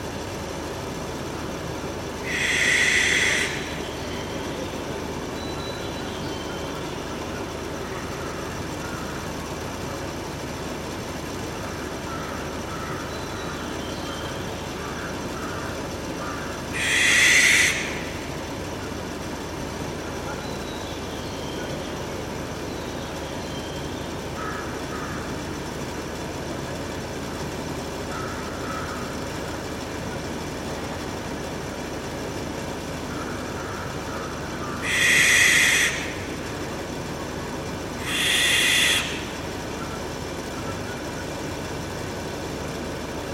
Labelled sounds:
Eastern Barn Owl (Tyto javanica)
- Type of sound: call
- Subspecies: stertens
- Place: Kothrud, Pune, India
- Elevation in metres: 600
- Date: 2011-03-25 05:18